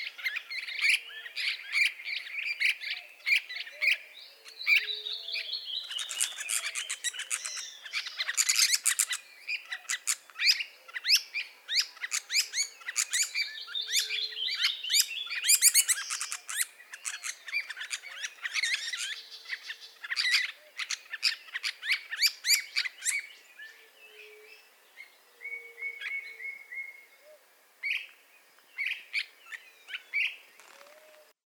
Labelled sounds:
Nutting's Flycatcher (Myiarchus nuttingi)
- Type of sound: call